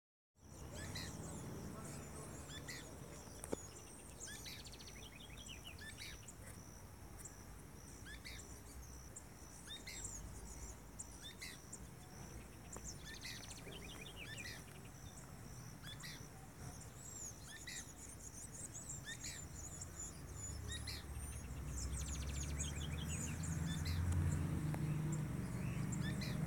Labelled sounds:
Pale-breasted Spinetail (Synallaxis albescens)
- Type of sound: song
- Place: Barcelona, Calarcá, Quindío, Colombia
- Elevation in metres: 1200
- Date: 2016-06-21 08:30